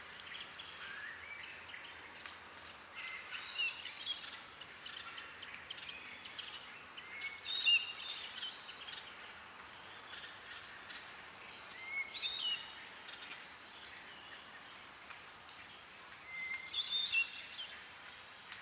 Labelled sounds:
Hermit Thrush (Catharus guttatus)